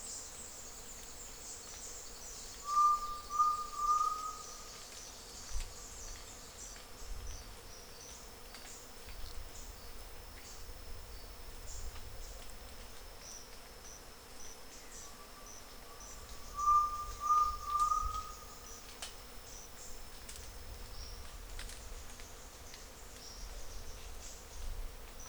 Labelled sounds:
Undulated Tinamou (Crypturellus undulatus)
- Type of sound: song